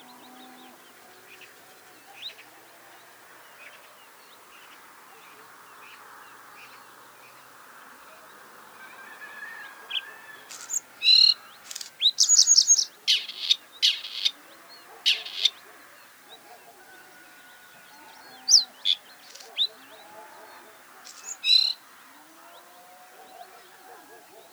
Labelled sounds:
Bluethroat (Luscinia svecica)
- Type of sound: song